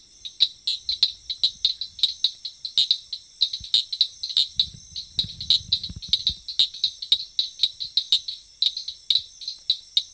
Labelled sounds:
Hyperolius baumanni